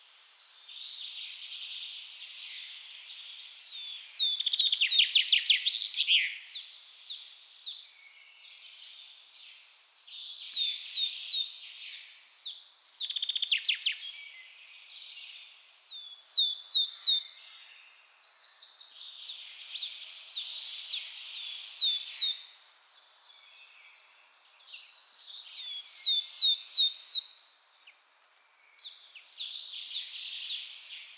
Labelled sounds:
Willow Tit (Poecile montanus)
- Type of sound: song